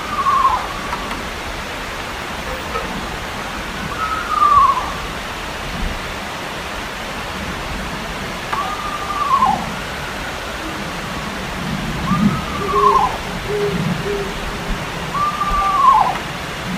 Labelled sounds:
Eastern Screech Owl (Megascops asio)
- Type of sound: song